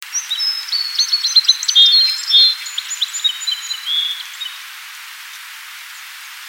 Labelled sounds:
Song Sparrow (Melospiza melodia)
- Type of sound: song
- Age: adult
- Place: Valley Forge National Historical Park, Montgomery County, Pennsylvania, United States
- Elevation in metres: 60
- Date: 2019-03-15 12:57